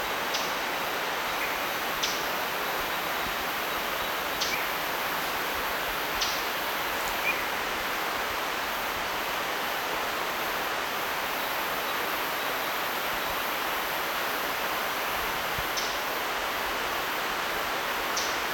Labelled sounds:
Evergreen Forest Warbler (Bradypterus lopezi)
- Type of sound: call
- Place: Vikongwa camp and general area, Ndundulu, Udzungwa Mts, Tanzania
- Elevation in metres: 1385
- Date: 2018-11-03 12:37
- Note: Have cut disturbing species away - wherefore interval btw notes have changed